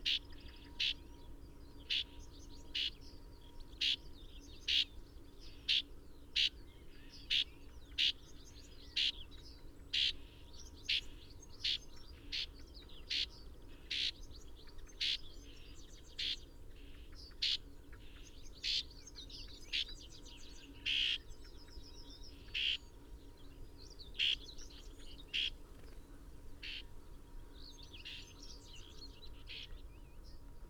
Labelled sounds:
Common Whitethroat (Curruca communis)
- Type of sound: call